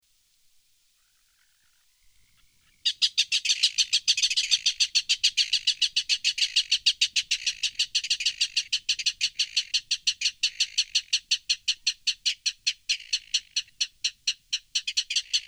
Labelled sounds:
Mangrove Rail (Rallus longirostris)
- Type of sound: song
- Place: Rio de Janeiro, Rio de Janeiro, State of Rio de Janeiro, Brazil
- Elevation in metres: 10
- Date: 2019-03-17 11:11